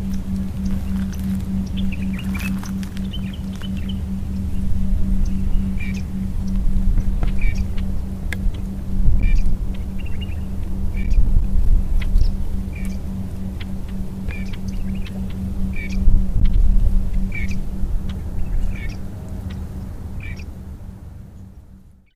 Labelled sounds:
Great Grey Shrike (Lanius excubitor)
- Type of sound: song